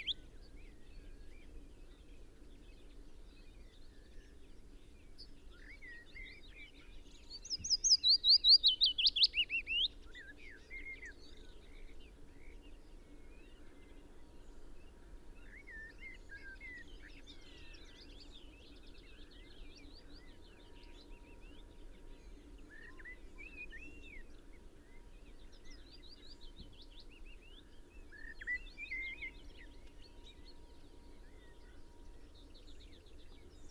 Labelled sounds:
Willow Warbler (Phylloscopus trochilus)
- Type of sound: song